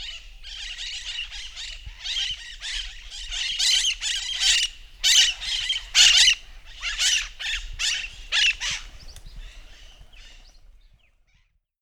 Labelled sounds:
Scarlet-fronted Parakeet (Psittacara wagleri)
- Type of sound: flight call
- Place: Mana Dulce, Cundinamarca, Colombia
- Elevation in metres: 380
- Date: 2020-05-18 09:00